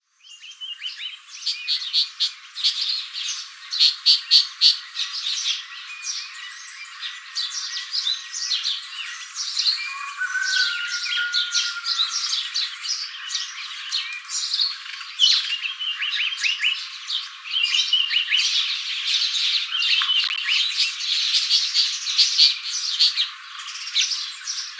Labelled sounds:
African Paradise Flycatcher (Terpsiphone viridis)
- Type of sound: song
- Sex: male
- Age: adult
- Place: City of Matlosana (near Klerksdorp), Southern DC, North West, South Africa
- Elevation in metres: 1300
- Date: 2020-11-03 06:00
- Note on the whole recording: Calling from possible breeding site in suburban garden